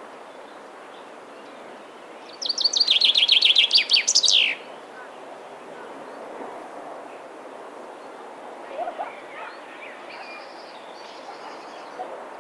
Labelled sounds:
Common Chaffinch (Fringilla coelebs)
- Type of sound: song